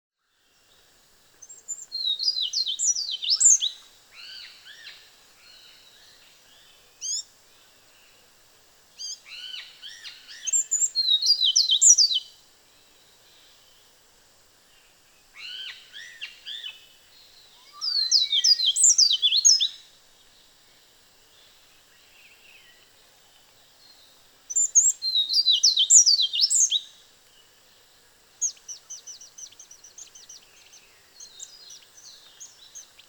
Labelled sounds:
Black-crowned White-eye (Zosterops atrifrons)
- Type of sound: call, song
- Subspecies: subatrifrons
- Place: Kokolomboi, Peleng - above village, Indonesia
- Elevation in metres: 900
- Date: 2019-12-30 11:30
- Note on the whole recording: Songs and calls from one of a pair of birds at the edge of a large clearing in tall forest